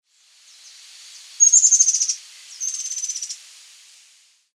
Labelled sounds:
White-throated Hummingbird (Leucochloris albicollis)
- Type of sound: song
- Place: Punta del Este, Maldonado, Uruguay
- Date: 2005-02-15